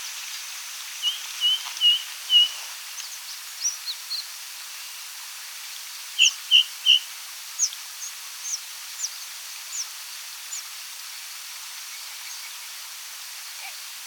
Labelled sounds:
Ring Ouzel (Turdus torquatus)
- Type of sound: song
- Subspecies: torquatus
- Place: Ryedale District, North Yorkshire, England, United Kingdom
- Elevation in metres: 300
- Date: 2017-04-16 05:00